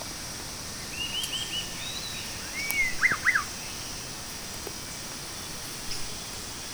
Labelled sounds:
Moustached Wren (Pheugopedius genibarbis)
- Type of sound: song
- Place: Rio Bonito de Baixo - Nova Friburgo - RJ, Brazil
- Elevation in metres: 800
- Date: 2016-02-10 08:45